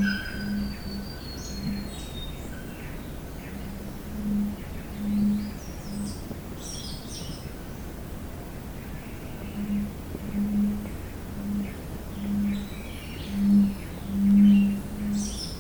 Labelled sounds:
Red-ruffed Fruitcrow (Pyroderus scutatus)
- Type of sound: song